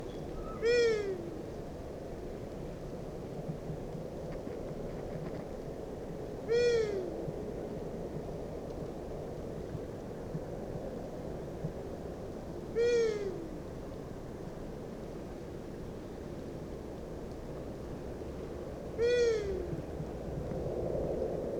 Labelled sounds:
Long-eared Owl (Asio otus)
- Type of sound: song
- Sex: female
- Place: Villepreux, Yvelines, Île-de-France, France
- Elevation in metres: 80
- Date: 2020-04-01 02:30